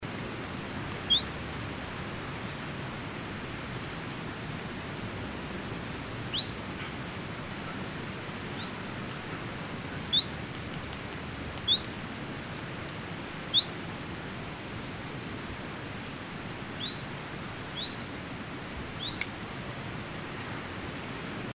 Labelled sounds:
Common Chiffchaff (Phylloscopus collybita)
- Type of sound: call
- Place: Sweden Falsterbo, Sweden
- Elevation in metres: 3
- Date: 2011-09-24 09:45